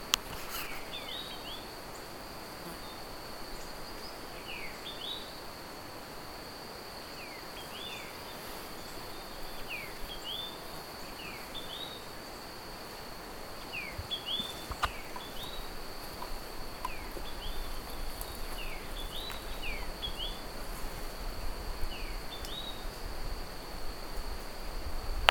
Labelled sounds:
White-cheeked Bullfinch (Pyrrhula leucogenis)
- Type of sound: call
- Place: Mt Dulang Dulang Mindanao, Philippines
- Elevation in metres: 2053
- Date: 2018-05-22 11:00
- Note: Bird close by calls not specifically seen calling